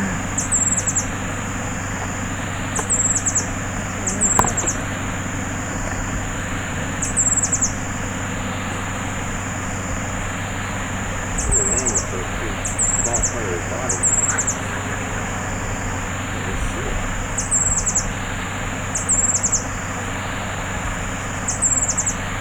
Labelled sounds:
White-chinned Sapphire (Chlorestes cyanus)
- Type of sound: Song?